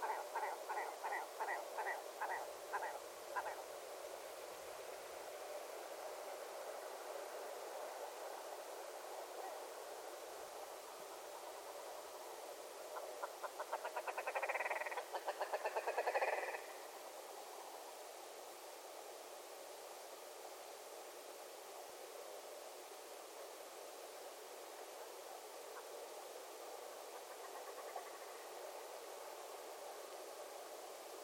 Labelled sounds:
Willow Ptarmigan (Lagopus lagopus)